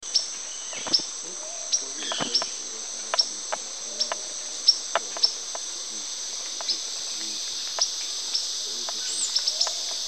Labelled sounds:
Golden Monarch (Carterornis chrysomela)
- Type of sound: call
- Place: Biak, Indonesia
- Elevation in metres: 70
- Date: 2019-08-22 07:40